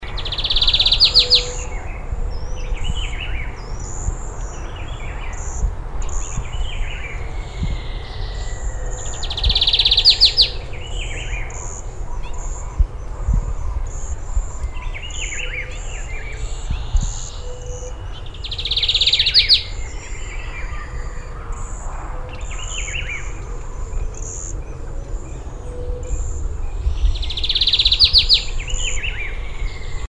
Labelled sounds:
Lesson's Seedeater (Sporophila bouvronides)
- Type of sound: song
- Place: Parque Nacional Natural Macuira, Colombia
- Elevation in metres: 500
- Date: 2005-07-05 08:00